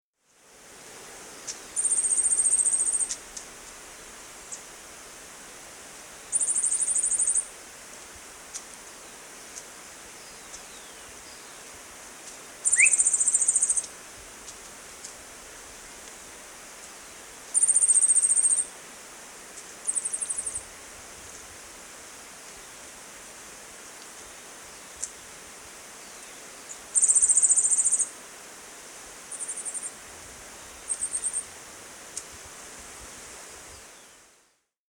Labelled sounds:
Yellow-faced Grassquit (Tiaris olivaceus)